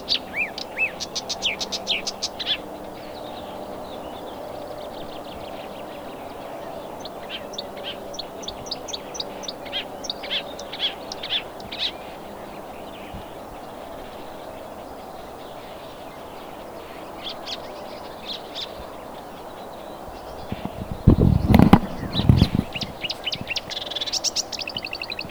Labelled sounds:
Marsh Warbler (Acrocephalus palustris)
- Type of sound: song